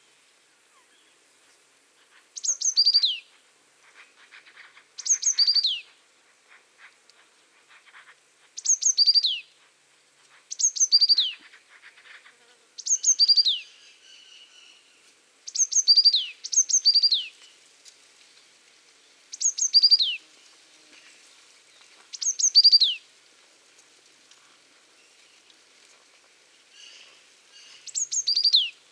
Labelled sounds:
Azure Tit (Cyanistes cyanus)
- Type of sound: song